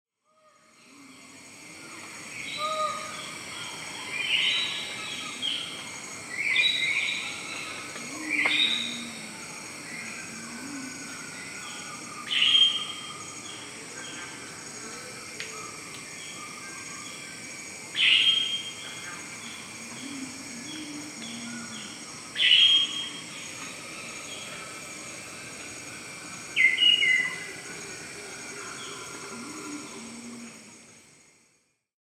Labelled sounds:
Golden Myna (Mino anais)
- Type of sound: call
- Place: near Malagufuk, Klasow Valley, Sorong, Papua Barat, Indonesia
- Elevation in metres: 100
- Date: 2019-08-19 16:00